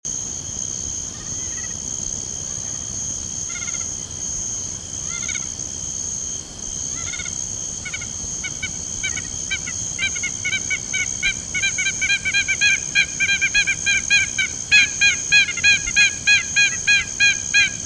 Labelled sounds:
Double-striped Thick-knee (Burhinus bistriatus)
- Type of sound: protesting presence of birder!
- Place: Hato el Frio, 5 km W Mantecal, Apure, Venezuela
- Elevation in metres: 84
- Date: 1984-12-13 02:00
- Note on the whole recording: Front yard of ecological station, at border of extensive savannah